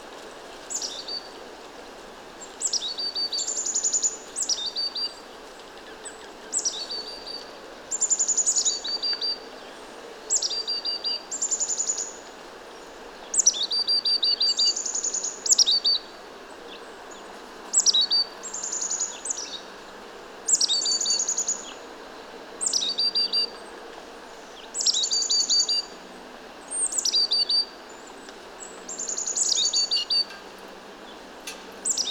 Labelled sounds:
Carolina Chickadee (Poecile carolinensis)
- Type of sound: call